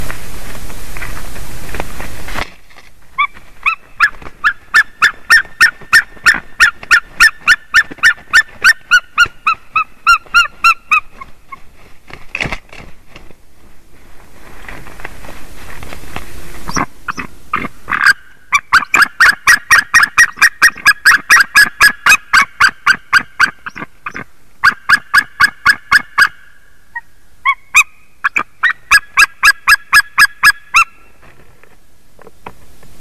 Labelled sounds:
White-tailed Eagle (Haliaeetus albicilla)
- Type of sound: duet, song
- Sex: female, male
- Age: adult
- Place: Vecpils pagasts, Durbe Municipality, Latvia
- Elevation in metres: 70
- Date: 2021-02-12 11:02
- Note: First the male sings his mating call. After he dismounted both call which is exceptional. Usually the female remains silent all through the mating process. Recording is made with a video camera placed at the nest of a white-tailed sea eagle at the altitude of about 25 m above ground. Recording is not modified in any way. The microphone is placed under the nest and the mating took place on the nest. Habitat is a mixed forest with broadleaved and coniferous trees with some wetland